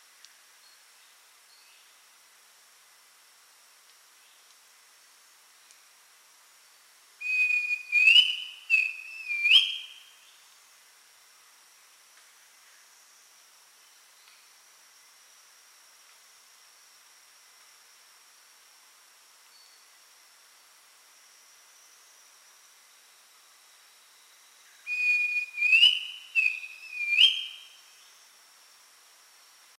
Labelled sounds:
Brown-winged Schiffornis (Schiffornis turdina)
- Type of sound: song